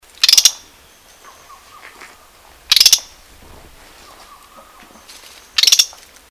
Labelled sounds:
Malagasy Brush Warbler (Nesillas typica)
- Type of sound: call
- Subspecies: typica
- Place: Mantadia National Park, Moramanga, Toamasina, Madagascar
- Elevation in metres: 950
- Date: 2013-11-17 10:30